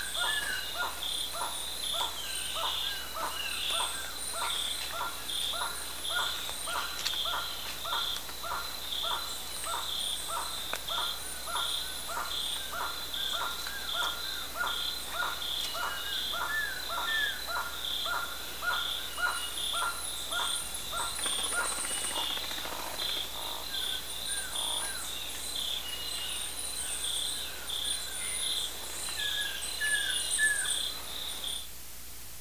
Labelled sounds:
Collared Trogon (Trogon collaris)
- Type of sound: song